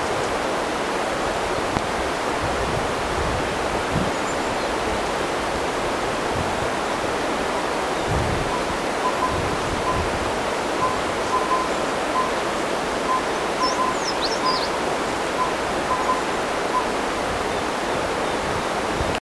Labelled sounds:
Collared Owlet (Glaucidium brodiei)
- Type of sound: song